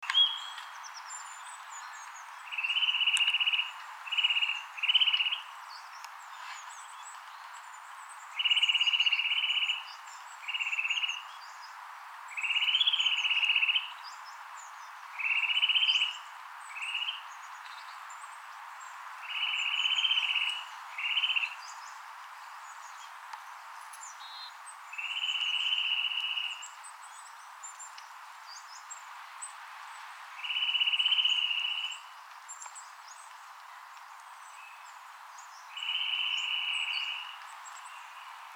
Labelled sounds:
Eurasian Nuthatch (Sitta europaea)
- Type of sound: alarm call, song
- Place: Siebentischwald, Augsburg, Bavarian Swabia, Bavaria, Germany
- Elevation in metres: 500
- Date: 2017-03-05 11:00
- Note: "intensive song-alarm" -- in mixed forest - habi: 'negraweg' ...: also named 'fast trill song'